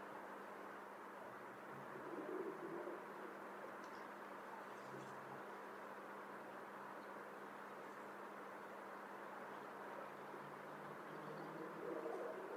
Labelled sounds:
Eurasian Eagle-Owl (Bubo bubo)